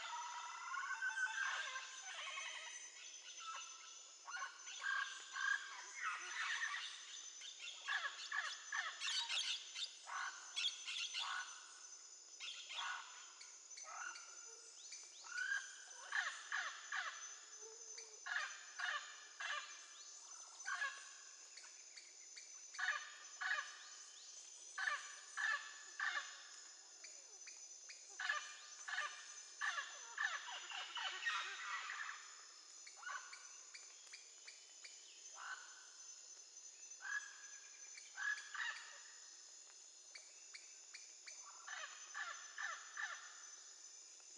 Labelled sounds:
Southern Mealy Amazon (Amazona farinosa)